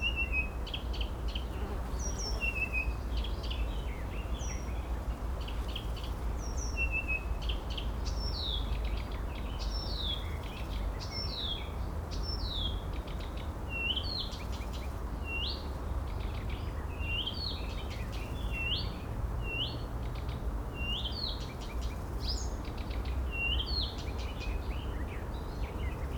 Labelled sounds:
Blyth's Reed Warbler (Acrocephalus dumetorum)
- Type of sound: song